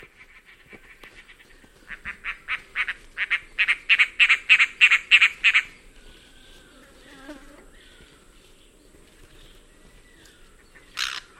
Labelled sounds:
Broad-billed Roller (Eurystomus glaucurus)
- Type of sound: call
- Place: Tsingy de Bemaraha, Madagascar
- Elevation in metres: 340
- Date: 2017-11-02 09:30